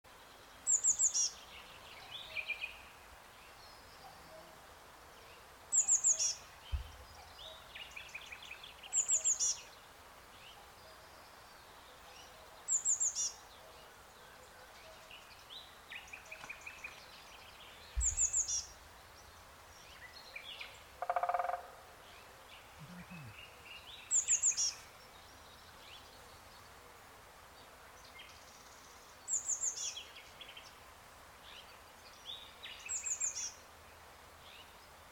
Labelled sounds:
Eurasian Blue Tit (Cyanistes caeruleus)
- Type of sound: call
- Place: río jándula, sierra de andújar, jaén, andalucía, Spain
- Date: 2017-04-19